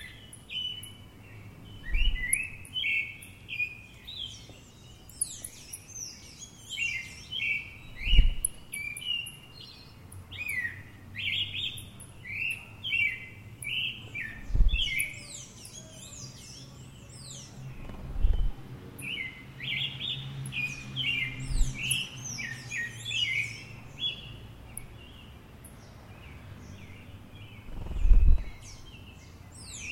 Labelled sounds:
Black-billed Thrush (Turdus ignobilis)
- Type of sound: dawn song